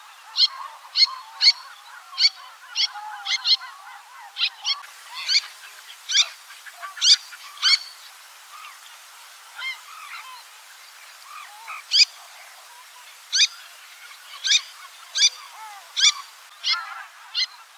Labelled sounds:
Little Tern (Sternula albifrons)
- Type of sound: flight call
- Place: Orbetello lagoon, Orbetello, Italy
- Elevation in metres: 0
- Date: 2005-06-07 07:00
- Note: birds flying near a colony